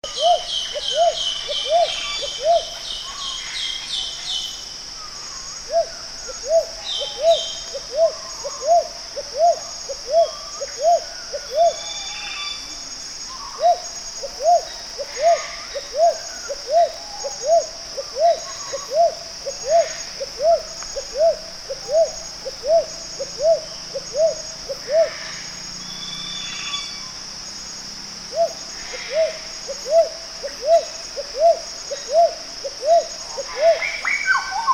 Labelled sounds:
Great Cuckoo-Dove (Reinwardtoena reinwardti)
- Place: Waigeo Selatan, Raja Ampat Regency, West Papua, Indonesia
- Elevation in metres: 20
- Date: 2022-10-19 12:30